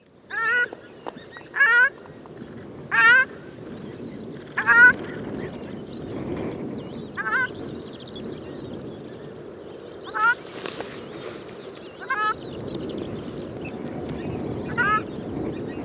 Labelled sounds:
Ruddy Shelduck (Tadorna ferruginea)
- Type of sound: flight call
- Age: adult
- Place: Göksu deltası, Silifke, Mersin, Turkey
- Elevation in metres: 0
- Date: 2023-05-06 08:30